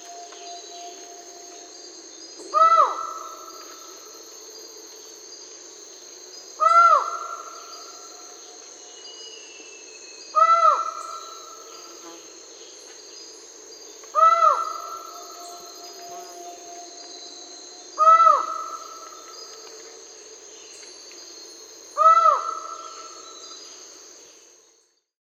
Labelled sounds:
Collared Forest Falcon (Micrastur semitorquatus)
- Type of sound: song